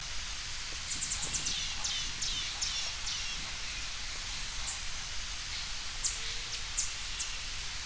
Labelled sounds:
Blue-necked Tanager (Stilpnia cyanicollis)
- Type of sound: call
- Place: Finca Monteverde at Olinda II, Merida, Venezuela
- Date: 2000-07-27 11:00
- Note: ID certainty 90%. (Archiv. tape 113 side A track 40 seq. A)